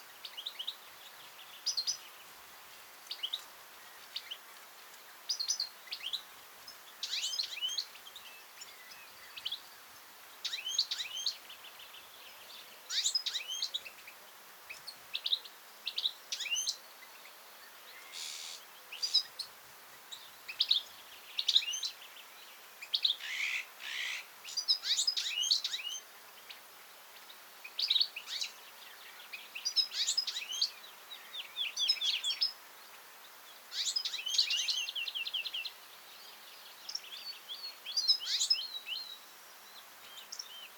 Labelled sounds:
European Goldfinch (Carduelis carduelis)